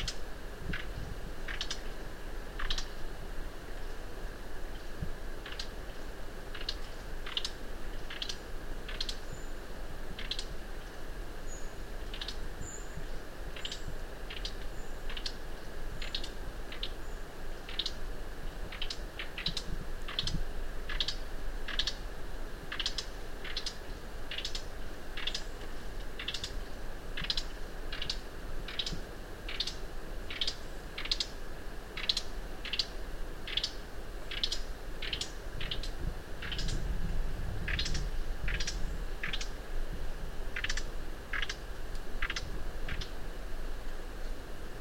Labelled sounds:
Grey-breasted Wood Wren (Henicorhina leucophrys)
- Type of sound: call